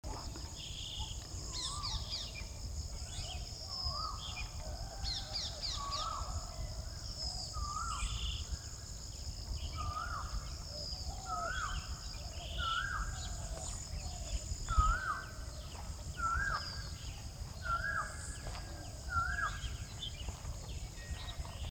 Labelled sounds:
Asian Koel (Eudynamys scolopaceus)
- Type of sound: call
- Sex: male
- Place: Jankholi Chitwan, Nepal
- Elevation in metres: 200
- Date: 2017-04-17 07:24